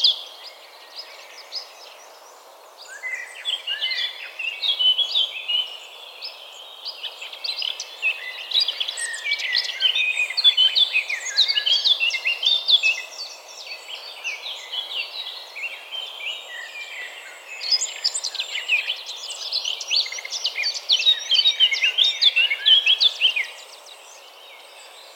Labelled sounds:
Eurasian Blackcap (Sylvia atricapilla)
- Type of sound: song